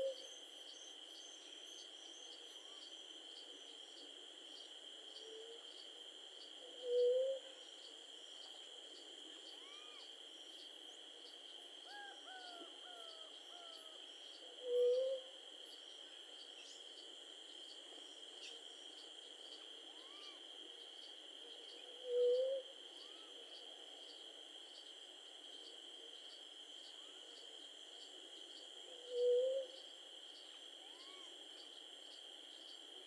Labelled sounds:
White-tipped Dove (Leptotila verreauxi)
- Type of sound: song